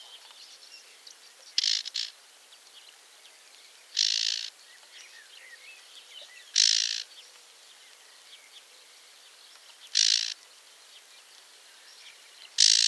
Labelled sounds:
Marsh Warbler (Acrocephalus palustris)
- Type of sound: alarm call
- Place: Landkreis Vorpommern-Greifswald (near Neuenkirchen), Mecklenburg-Vorpommern, Germany
- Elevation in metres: 0
- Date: 2021-06-29 20:35
- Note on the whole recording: bird sat in a small meadow with nettles, about 10m away and came closer; Tascam DR-100 MKiii + 40cm parabola; wav: 48 kHz, 24 bit; 55s; mp3: 320 kBps; HP 1000 Hz 12 dB; 55s